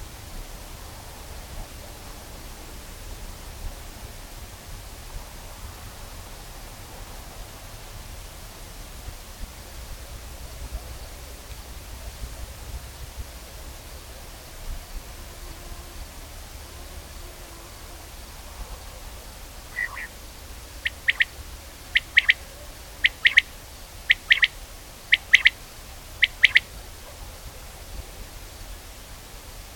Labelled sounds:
Common Quail (Coturnix coturnix)